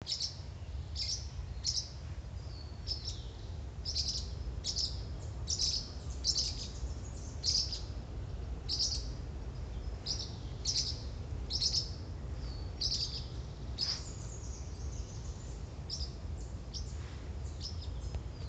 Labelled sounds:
Spectacled Parrotlet (Forpus conspicillatus)
- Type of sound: song
- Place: Parque La Florida, Bogota, Colombia
- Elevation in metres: 3630
- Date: 2019-05-04 07:10
- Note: Zona de humedal. En el arbolado